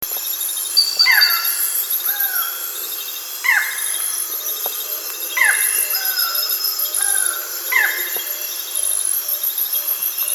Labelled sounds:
Lined Forest Falcon (Micrastur gilvicollis)
- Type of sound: song
- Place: Purus River, Boca do Acre, State of Amazonas, Brazil
- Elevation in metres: 150
- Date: 2017-06-25 04:30
- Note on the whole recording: FCF02164 - Fonoteca Casa da Floresta